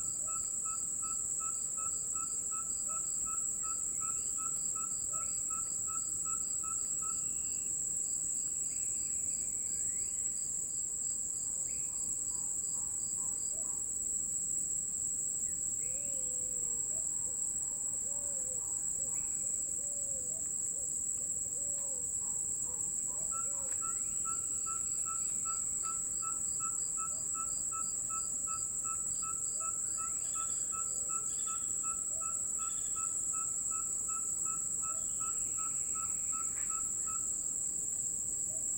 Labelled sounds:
Colima Pygmy Owl (Glaucidium palmarum)
- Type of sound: song